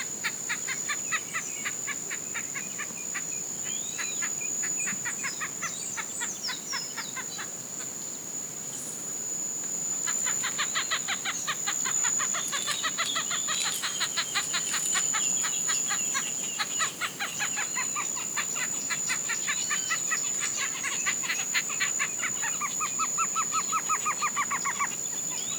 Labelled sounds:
Barred Antshrike (Thamnophilus doliatus)
- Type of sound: song